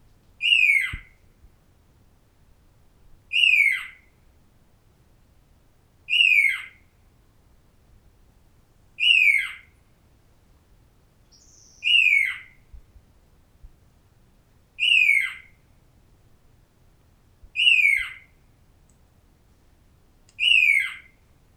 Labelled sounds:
Ocellated Tapaculo (Acropternis orthonyx)